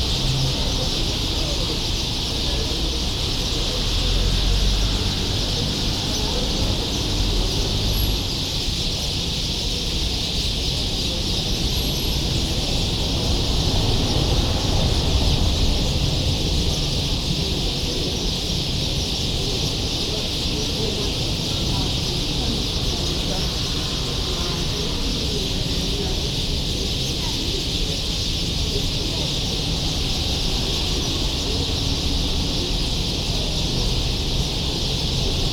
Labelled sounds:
House Sparrow (Passer domesticus)
- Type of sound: song